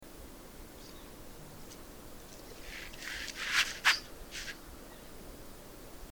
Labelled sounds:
Spruce Grouse (Canachites canadensis)
- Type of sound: tail whoosh
- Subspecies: canadensis
- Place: Boot Cove Trail, Washington Co., Maine, United States
- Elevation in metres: 70
- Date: 2010-04-04 08:30
- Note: sound produced by spreading and closing the tail, from a bird perched in a tree at close range. Called 'tail whoosh' in BNA